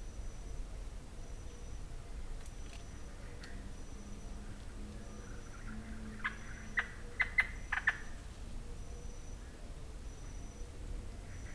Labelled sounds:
Western Nicator (Nicator chloris)